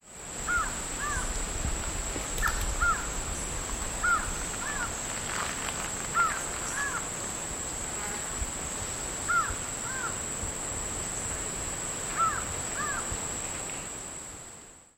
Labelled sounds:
Northern Slaty Antshrike (Thamnophilus punctatus)
- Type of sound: call
- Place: Rio Grande forest reserve, Bolívar, Venezuela
- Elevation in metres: 160
- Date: 2008-01-15 00:00